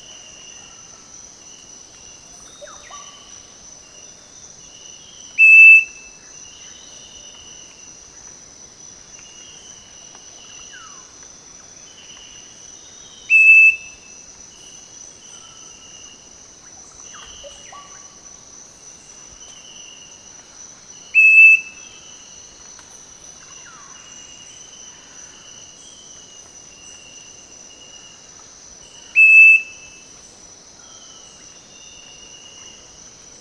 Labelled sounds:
Southern Nightingale-Wren (Microcerculus marginatus)
- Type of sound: song